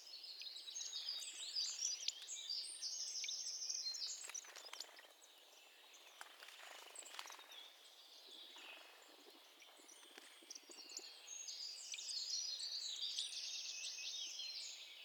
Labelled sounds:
Dunnock (Prunella modularis)
- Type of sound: call